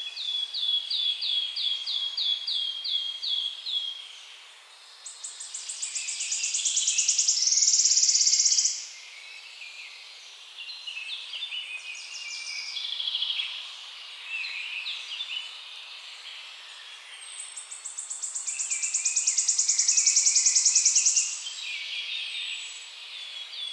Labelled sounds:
Wood Warbler (Phylloscopus sibilatrix)
- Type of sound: song